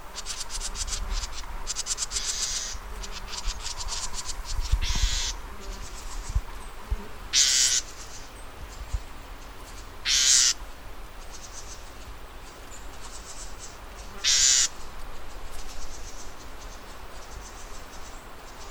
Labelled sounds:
House Wren (Troglodytes aedon)
- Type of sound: call